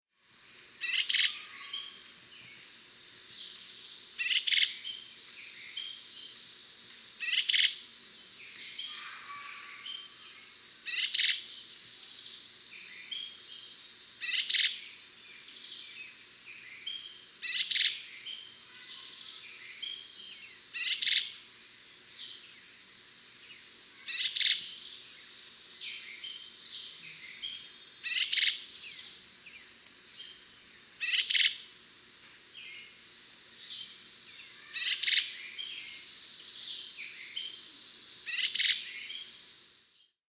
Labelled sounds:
Spot-crowned Euphonia (Euphonia imitans)
- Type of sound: song
- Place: Esquinas lodge, Piedras Blancas NP, Puntarenas, Costa Rica
- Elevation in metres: 100
- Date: 2010-03-21 13:20